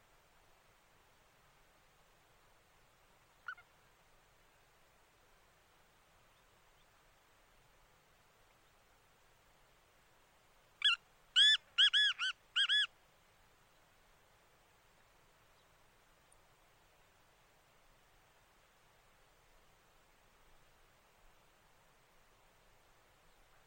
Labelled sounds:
Black Francolin (Francolinus francolinus)